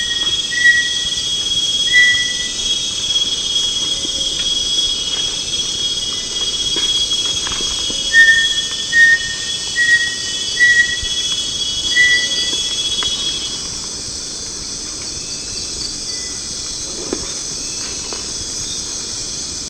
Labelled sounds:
Bartlett's Tinamou (Crypturellus bartletti)
- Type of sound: song